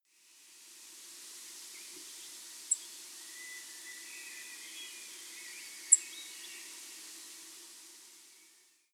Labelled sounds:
Song Thrush (Turdus philomelos)
- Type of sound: flight call
- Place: Tychy Hetmańska (near Tychy), Tychy, śląskie, Poland
- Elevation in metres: 260
- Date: 2019-03-23 03:30